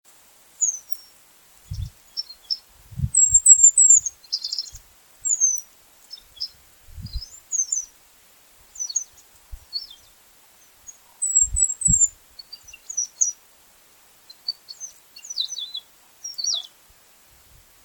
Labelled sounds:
Eurasian Penduline Tit (Remiz pendulinus)
- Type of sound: song
- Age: adult
- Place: Beravci, Općina Velika Kopanica, Brod-Posavina County, Croatia
- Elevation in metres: 2
- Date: 2022-03-19 09:30